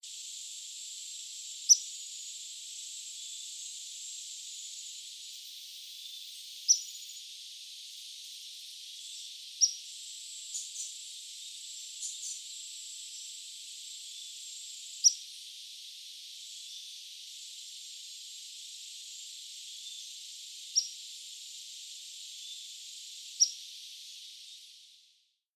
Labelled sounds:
Black Phoebe (Sayornis nigricans)
- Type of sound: call
- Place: Copalinga Lodge (Zamora - Zamora Chinchipe), Ecuador
- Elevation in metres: 950
- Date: 2014-12-31 17:30